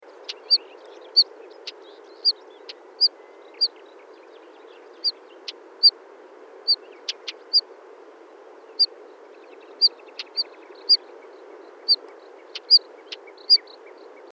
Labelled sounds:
Northern Wheatear (Oenanthe oenanthe)
- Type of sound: alarm of female near nest
- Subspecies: oenanthe
- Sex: female
- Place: Dune reserve near Castricum, Noord-Holland, Netherlands
- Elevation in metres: 0
- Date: 2009-06-04 16:42